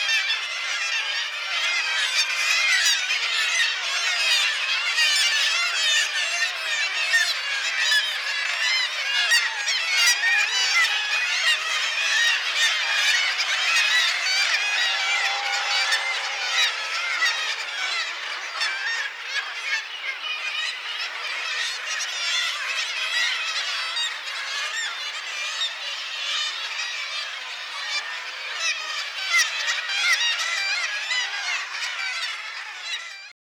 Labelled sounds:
Black-legged Kittiwake (Rissa tridactyla)
- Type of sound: call